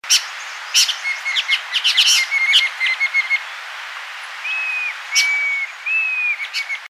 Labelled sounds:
Chinese Babax (Pterorhinus lanceolatus)
- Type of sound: song
- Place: Foping Nature Reserve, Qinling Mountains, Shaanxi, China
- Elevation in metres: 1500
- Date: 2009-04-13